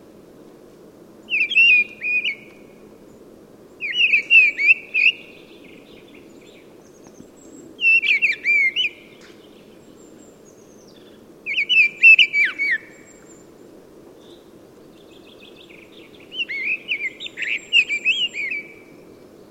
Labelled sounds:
Mistle Thrush (Turdus viscivorus)
- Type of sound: song